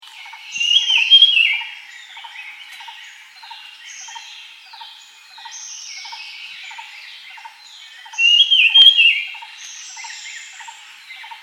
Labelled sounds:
Rufous-throated Fulvetta (Schoeniparus rufogularis)
- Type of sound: song
- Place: Cuc Phuong, Vietnam